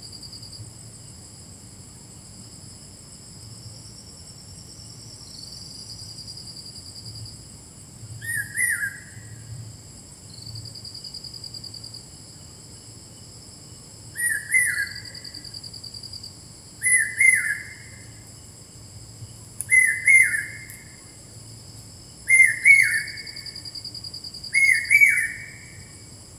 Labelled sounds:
Common Hawk-Cuckoo (Hierococcyx varius)
- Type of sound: call